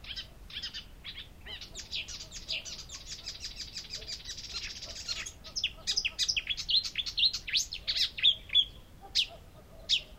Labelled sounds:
Marsh Warbler (Acrocephalus palustris)
- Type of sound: song